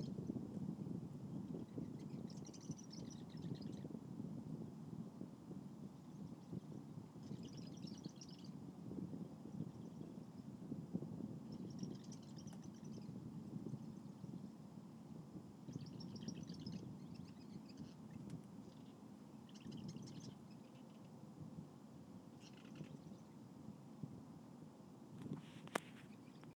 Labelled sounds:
Marsh Wren (Cistothorus palustris)
- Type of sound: song